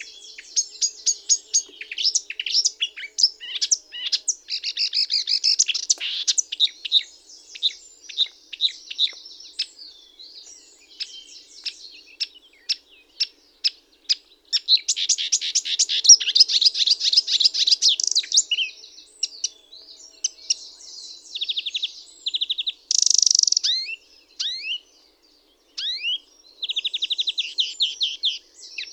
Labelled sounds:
Marsh Warbler (Acrocephalus palustris)
- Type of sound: song